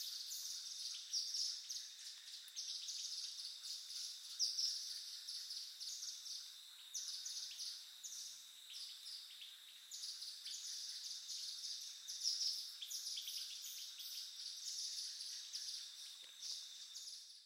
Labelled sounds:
Spotted Greenbul (Ixonotus guttatus)
- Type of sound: call